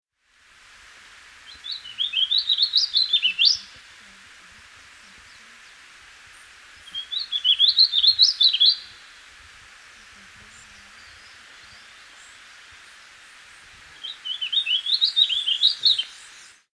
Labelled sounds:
Brown-capped Vireo (Vireo leucophrys)